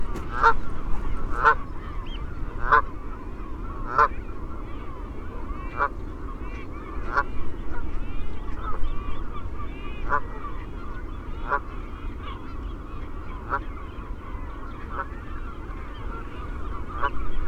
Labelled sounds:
Canada Goose (Branta canadensis)
- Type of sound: call
- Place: Suffolk Coastal District, Suffolk, England, United Kingdom
- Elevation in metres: 0
- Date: 2010-05-03 05:55
- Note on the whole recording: Canada goose calls ... not filtered ... parabolic ... background noise